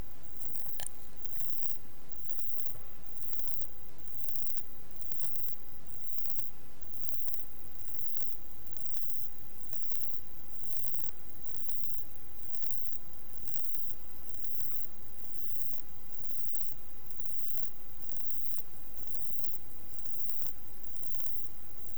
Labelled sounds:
Uromenus brevicollis
- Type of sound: calling song
- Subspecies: insularis
- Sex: male
- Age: adult
- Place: Fluminimaggiore, South Sardinia, Sardinia, Italy
- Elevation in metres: 10
- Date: 2019-09-15 22:05
- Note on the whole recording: Subspecies U. brevicollis insularis